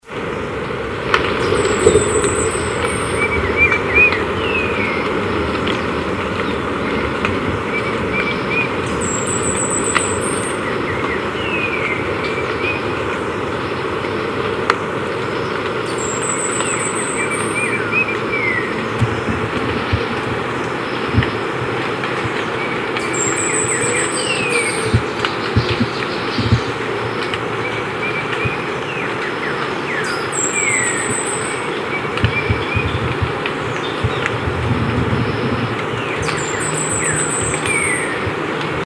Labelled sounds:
Orange-billed Sparrow (Arremon aurantiirostris)
- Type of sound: song
- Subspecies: spectabilis
- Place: Morona-Santiago: Macas-9 Octubre road, Ecuador
- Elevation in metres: 1300
- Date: 1997-01-29